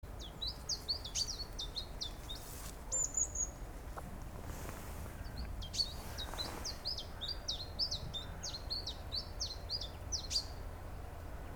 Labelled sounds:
Common Chiffchaff (Phylloscopus collybita)
- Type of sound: song
- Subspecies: fulvescens
- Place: Novocheboksarsk, gorod Novocheboksarsk, Chuvashia, Russian Federation
- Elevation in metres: 50
- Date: 2013-09-15 09:00